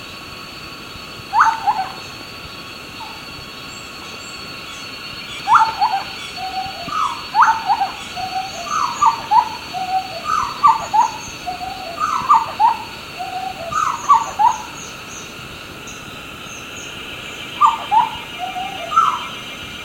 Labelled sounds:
Large Scimitar Babbler (Erythrogenys hypoleucos)
- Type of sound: song
- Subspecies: wrayi
- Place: Peninsular Malaysia (near Tanah Rata), Pahang, Malaysia
- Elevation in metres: 1700
- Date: 1984-07-29 11:30
- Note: Two birds close to ground. In dense rattan on forest slope below summit of Gunung Beremban